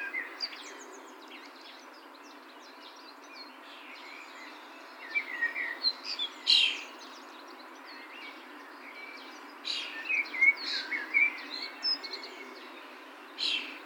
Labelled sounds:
Common Blackbird (Turdus merula)